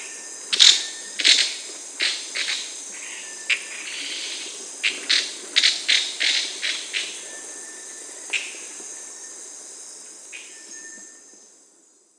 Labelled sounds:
Amazon Kingfisher (Chloroceryle amazona)
- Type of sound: call